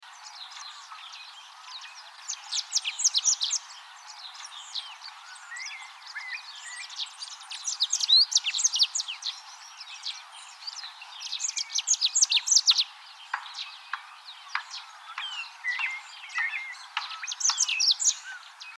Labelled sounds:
White-bellied Canary (Crithagra dorsostriata)
- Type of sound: song
- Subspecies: taruensis
- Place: Kiserian, Kenya
- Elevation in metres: 1850
- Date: 2014-11-12 14:10